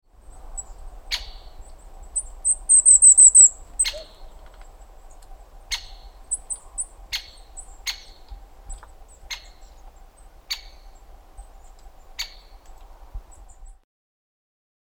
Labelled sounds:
Great Spotted Woodpecker (Dendrocopos major)
- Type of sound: call
- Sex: male
- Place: Mława (near Mlawa), Mława County, Masovian Voivodeship, Poland
- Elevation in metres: 160
- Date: 2017-01-15 09:30